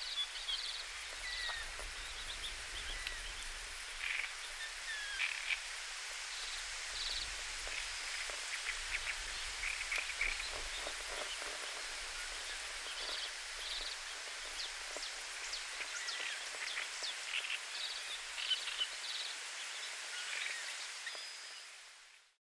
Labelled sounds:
Common Reed Bunting (Emberiza schoeniclus)
- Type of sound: song?